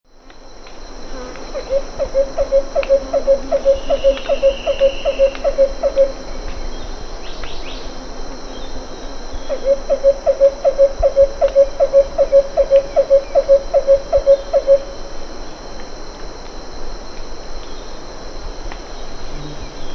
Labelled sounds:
Golden-whiskered Barbet (Psilopogon chrysopogon)
- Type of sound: song
- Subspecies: chrysopsis
- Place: Sarawak; Sri Aman Division, Batang Ai National Park, Lubang Baya field station, Malaysia
- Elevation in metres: 150
- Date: 2017-09-28 08:53
- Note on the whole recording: in canopy of fruiting tree (Ficus sp.) Field Number: SWK2017 JRS 22